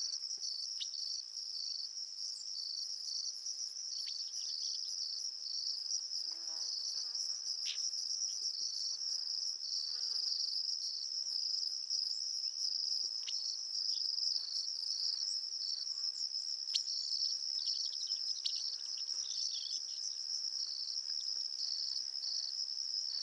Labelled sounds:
Dickcissel (Spiza americana)
- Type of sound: call